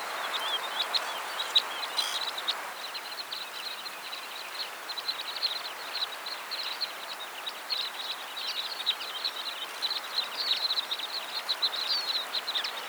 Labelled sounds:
Red Crossbill (Loxia curvirostra)
- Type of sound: flight call